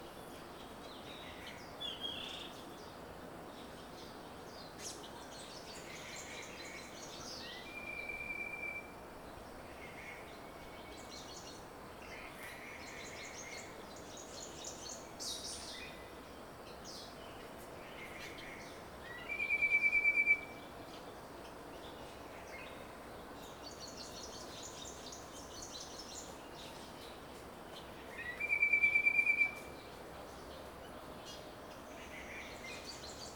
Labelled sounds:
Rufous-capped Babbler (Cyanoderma ruficeps)
- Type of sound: call, song
- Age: adult
- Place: Jiji Township, Nantou County, Taiwan Province, Taiwan
- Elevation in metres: 260
- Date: 2019-02-25 09:11